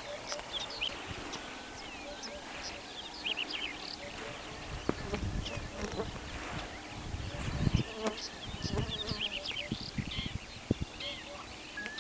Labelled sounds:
Red-tailed Shrike (Lanius phoenicuroides)